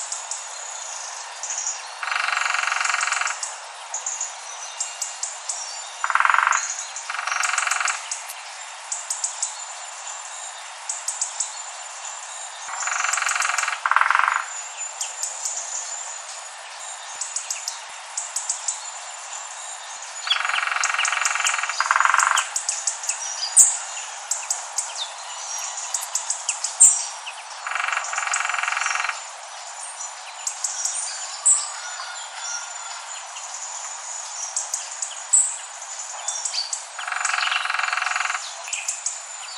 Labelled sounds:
Lesser Spotted Woodpecker (Dryobates minor)
- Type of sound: drumming